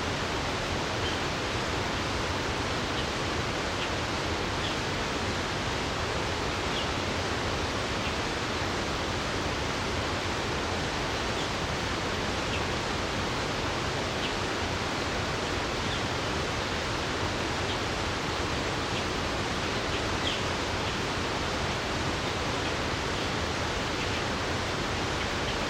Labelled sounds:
Colombian Mountain Grackle (Macroagelaius subalaris)